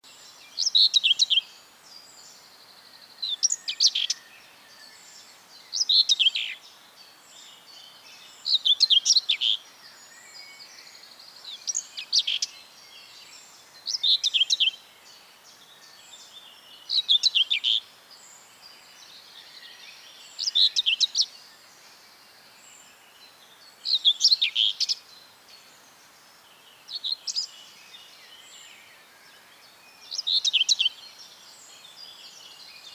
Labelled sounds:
Common Whitethroat (Curruca communis)
- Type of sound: song
- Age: adult
- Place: Deichvorland Rheinbogen Flittard, Germany
- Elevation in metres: 40
- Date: 2021-06-27 09:43